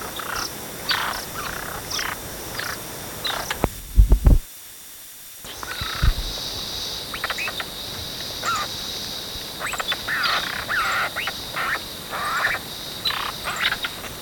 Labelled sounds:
Ashy-headed Laughingthrush (Argya cinereifrons)
- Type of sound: call